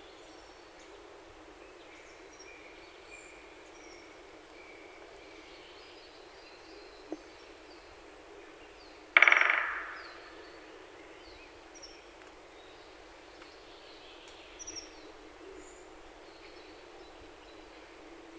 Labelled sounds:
Great Spotted Woodpecker (Dendrocopos major)
- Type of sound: drumming